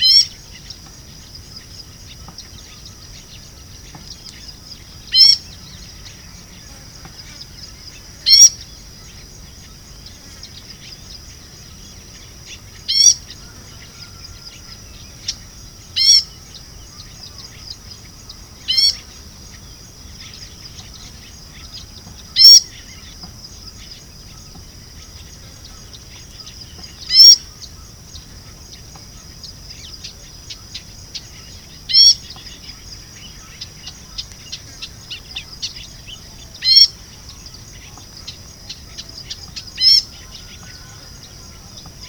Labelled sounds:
Grey-backed Camaroptera (Camaroptera brevicaudata)